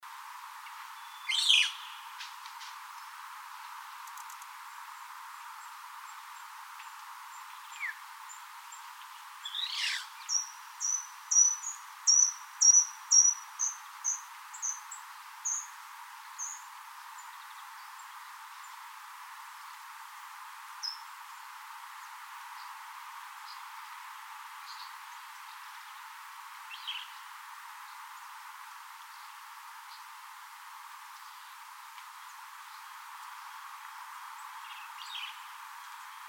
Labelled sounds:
Crested Myna (Acridotheres cristatellus)
- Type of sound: call
- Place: Parque da paz (near Almada), Almada, Setúbal, Portugal
- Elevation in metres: 10
- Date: 2018-08-05 08:30